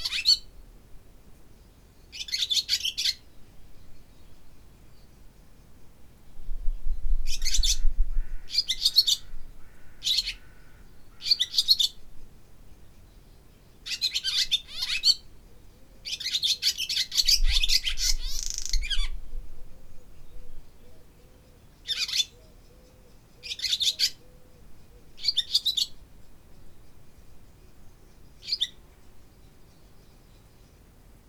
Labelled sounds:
Barn Swallow (Hirundo rustica)
- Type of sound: call